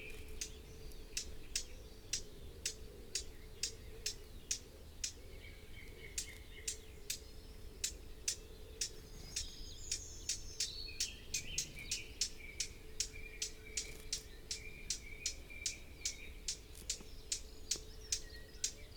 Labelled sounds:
Willow Warbler (Phylloscopus trochilus)
- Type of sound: call